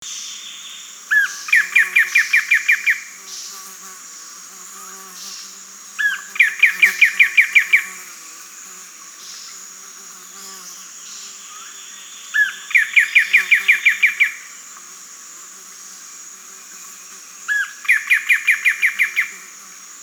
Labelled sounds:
Blackish Antbird (Cercomacroides nigrescens)
- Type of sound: song
- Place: Portel, state of Pará., Brazil
- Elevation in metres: 70
- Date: 2021-09-16 06:00